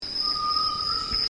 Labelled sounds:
Thicket Tinamou (Crypturellus cinnamomeus)
- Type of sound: song
- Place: Jalisco, Mexico
- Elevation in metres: 320
- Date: 2012-09-09 07:00